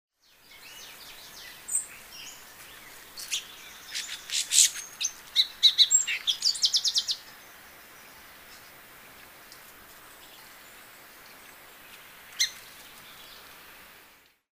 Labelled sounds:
Song Sparrow (Melospiza melodia)
- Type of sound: call, song
- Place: Bird and Butterfly Garden, Tijuana River Valley Regional Park, San Diego Co, California, United States
- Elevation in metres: 10
- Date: 2019-07-09 08:18